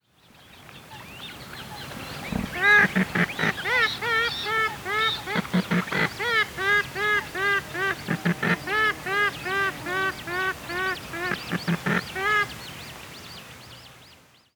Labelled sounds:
Western Swamphen (Porphyrio porphyrio)
- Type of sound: call
- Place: Saintes-Maries-de-la-Mer, Bouches-du-Rhône, Provence-Alpes-Côte d'Azur, France
- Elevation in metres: 0
- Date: 2020-06-03 09:00